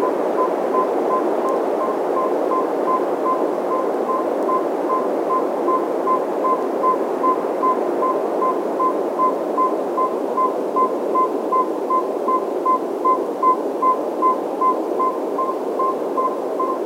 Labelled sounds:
Northern Saw-whet Owl (Aegolius acadicus)